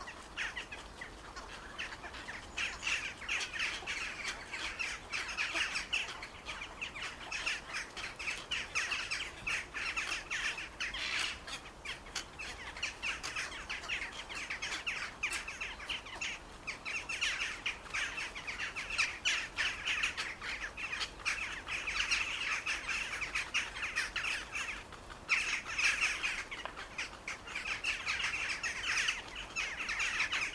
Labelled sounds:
Western Jackdaw (Coloeus monedula)
- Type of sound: call